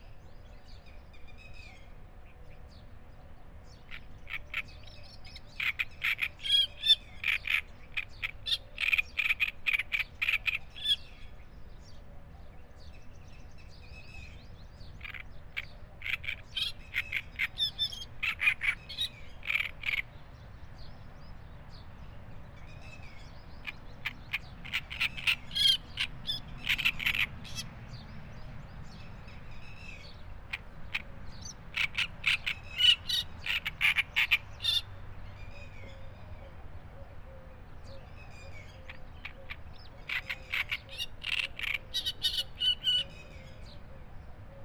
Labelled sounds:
Great Reed Warbler (Acrocephalus arundinaceus)
- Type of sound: song